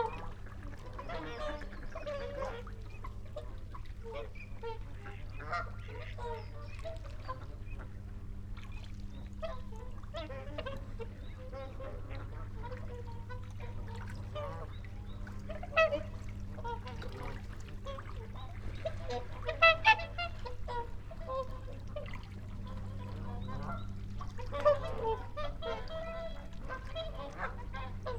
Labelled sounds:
Whooper Swan (Cygnus cygnus)